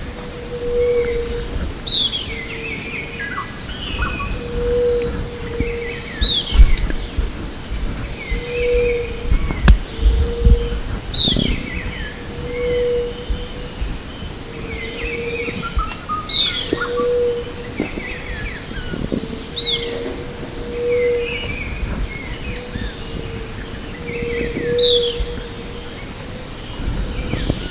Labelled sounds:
Grey-breasted Flycatcher (Lathrotriccus griseipectus)
- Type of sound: call